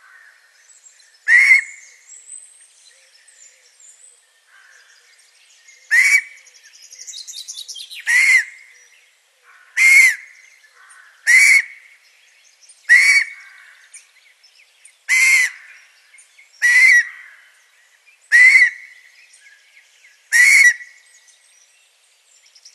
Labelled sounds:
Greater Spotted Eagle (Clanga clanga)
- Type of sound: call